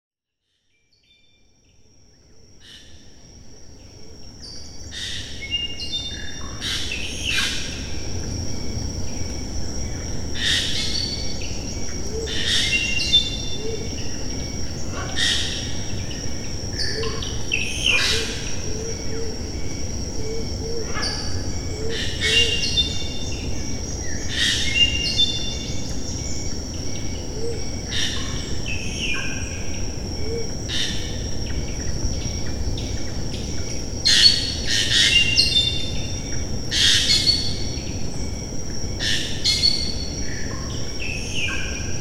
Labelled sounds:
Hair-crested Drongo (Dicrurus hottentottus)
- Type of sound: song
- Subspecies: leucops
- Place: Kulisusu Utara, Kabupaten Buton Utara, Sulawesi Tenggara, Indonesia
- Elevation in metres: 40
- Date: 2016-07-14 07:30